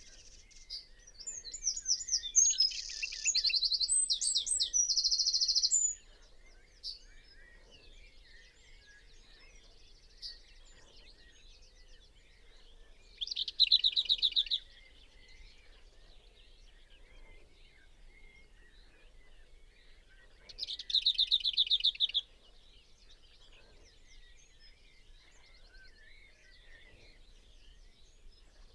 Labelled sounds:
Lesser Whitethroat (Curruca curruca)
- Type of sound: song